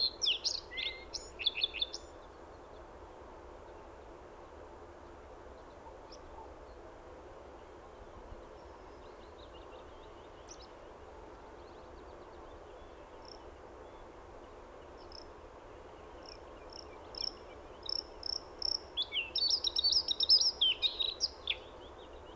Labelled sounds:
Bluethroat (Luscinia svecica)
- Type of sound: song